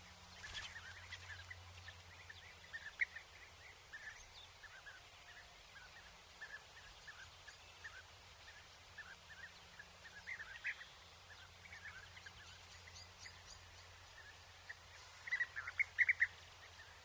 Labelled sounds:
European Bee-eater (Merops apiaster)